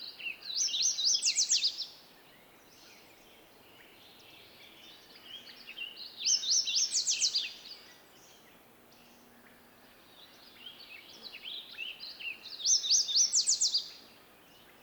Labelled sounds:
American Yellow Warbler (Setophaga aestiva)
- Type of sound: song
- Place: Domano Park, Canada
- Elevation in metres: 600
- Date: 2022-06-12 06:00